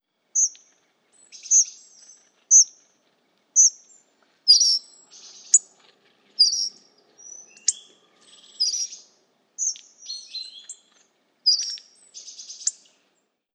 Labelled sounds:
Hawfinch (Coccothraustes coccothraustes)
- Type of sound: call
- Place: Baggböle, Umeå, Västerbottens län, Sweden
- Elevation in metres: 10
- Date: 2022-03-07 09:00